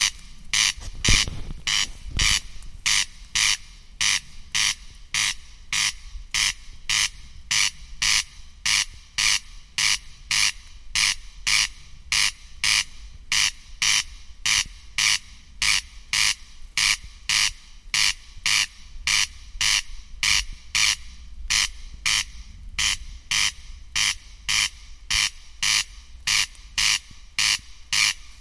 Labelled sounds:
Corn Crake (Crex crex)
- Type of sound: song
- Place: Crni Lug, Općina Delnice, Primorsko-goranska županija, Croatia
- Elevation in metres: 700
- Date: 2019-06-11 23:00